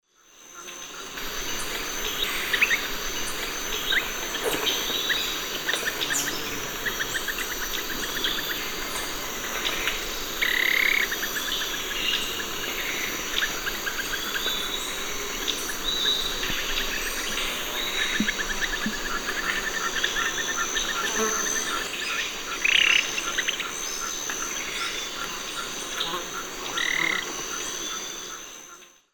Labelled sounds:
Yellow Tyrannulet (Capsiempis flaveola)
- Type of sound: call
- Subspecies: cerula
- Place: Napo: Río Hollín 17 road km NE Archidona, Ecuador
- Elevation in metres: 750